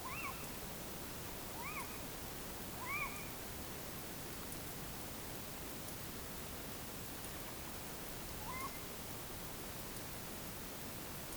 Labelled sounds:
Little Owl (Athene noctua)